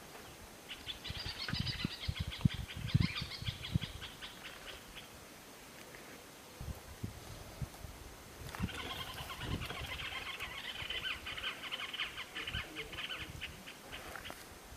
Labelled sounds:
Suiriri Flycatcher (Suiriri suiriri)
- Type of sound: duet, song
- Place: Parque Estadual da Serra Dourada, Mossâmedes, Goiás, Brazil
- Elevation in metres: 950
- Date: 2023-12-23 12:20